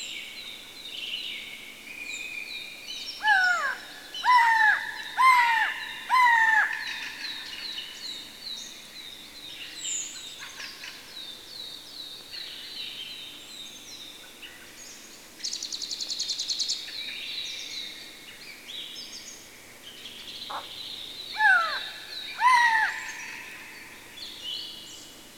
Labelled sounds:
Eurasian Jay (Garrulus glandarius)
- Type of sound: song